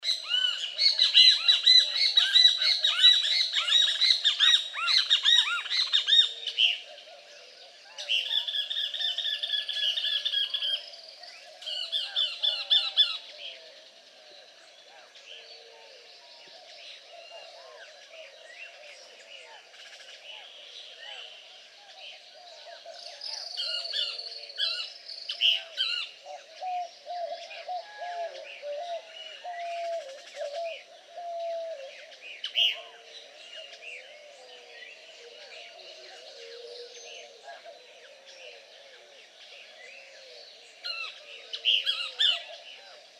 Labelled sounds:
Cassin's Kingbird (Tyrannus vociferans)
- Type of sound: call
- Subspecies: vociferans
- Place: Los Hornos, Cajeme, Sonora, Mexico
- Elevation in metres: 40
- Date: 2018-07-18 06:32
- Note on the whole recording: excited interaction calls from multiple birds